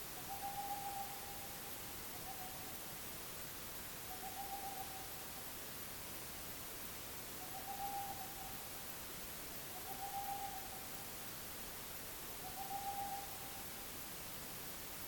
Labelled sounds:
Boreal Owl (Aegolius funereus)